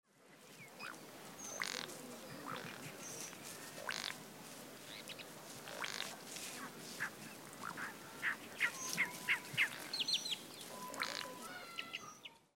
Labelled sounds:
Croaking Ground Dove (Columbina cruziana)
- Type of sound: song
- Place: Casitas, Jambelí, El Oro, Ecuador
- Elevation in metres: 0
- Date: 2015-11-05 09:30